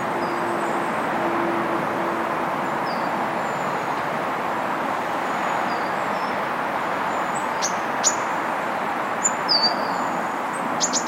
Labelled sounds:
Great Tit (Parus major)